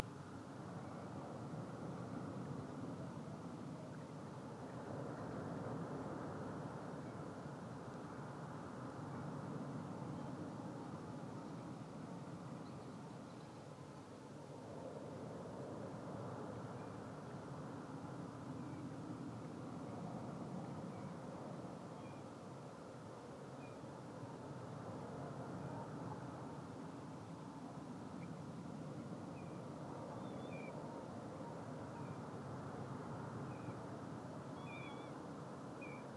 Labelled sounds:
Eurasian Dotterel (Charadrius morinellus)
- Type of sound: nocturnal flight call
- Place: Tacumshane, Wexford, County Wexford, Ireland
- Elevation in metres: 0
- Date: 2022-01-05 17:12